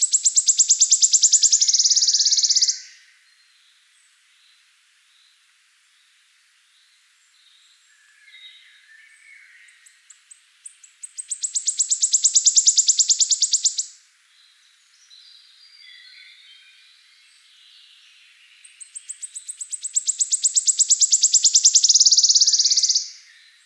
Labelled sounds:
Wood Warbler (Phylloscopus sibilatrix)
- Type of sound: song